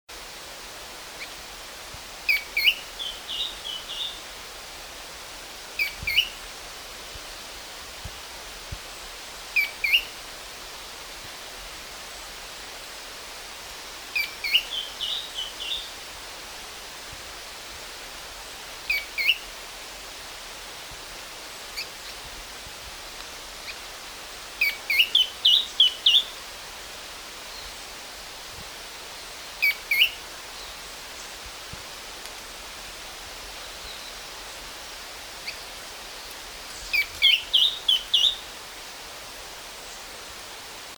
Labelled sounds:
Ferruginous Antbird (Drymophila ferruginea)
- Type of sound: song
- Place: Rancho Pica Pau, Ubatuba, SP, Brazil
- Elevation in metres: 20
- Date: 2015-06-27 08:00